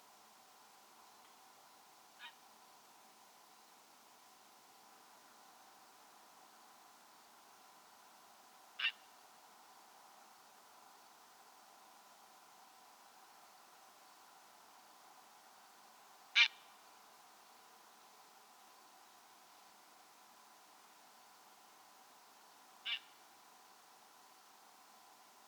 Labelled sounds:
Purple Heron (Ardea purpurea)
- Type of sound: nocturnal flight call
- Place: Panazol, Haute-Vienne, Nouvelle-Aquitaine, France
- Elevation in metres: 300
- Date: 2020-05-24 02:10